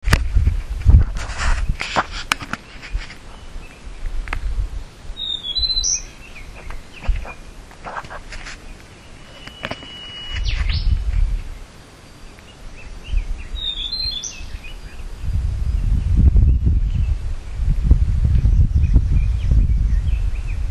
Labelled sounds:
Chinese Shortwing (Brachypteryx sinensis)
- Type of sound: song
- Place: Wuyishan, Jiangxi, China
- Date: 2012-05-23